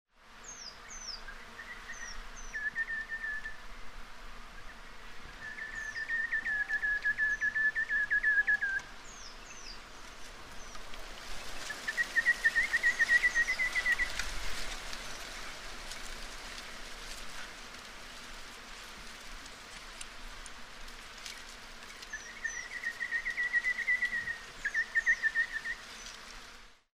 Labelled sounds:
Spiny-cheeked Honeyeater (Acanthagenys rufogularis)
- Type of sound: song
- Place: Patchewollock Bushland Reserve, Victoria, Australia
- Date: 2023-10-18 10:00